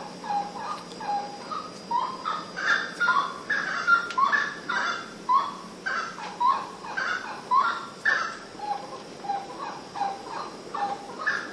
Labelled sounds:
Grey-cowled Wood Rail (Aramides cajaneus)
- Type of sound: song